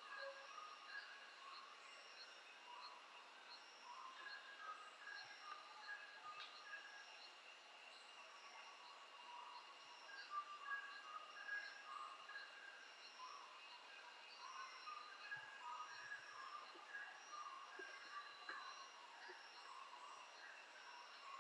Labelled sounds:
Tawny-bellied Screech Owl (Megascops watsonii)
- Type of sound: song